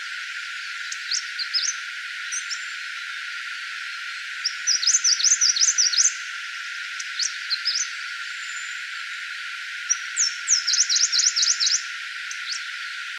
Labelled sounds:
Claudia's Leaf Warbler (Phylloscopus claudiae)
- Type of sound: song